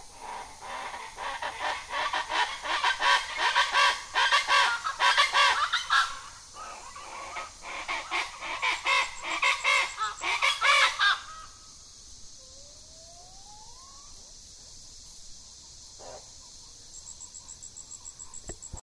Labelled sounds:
Chestnut-winged Chachalaca (Ortalis garrula)